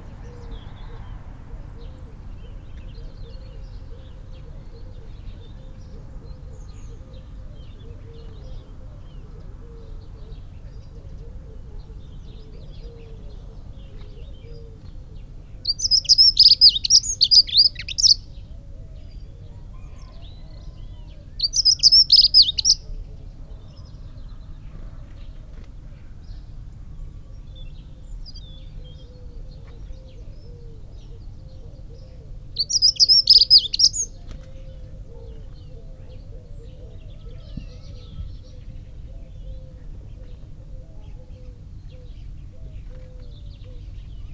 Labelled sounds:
Dunnock (Prunella modularis)
- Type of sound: song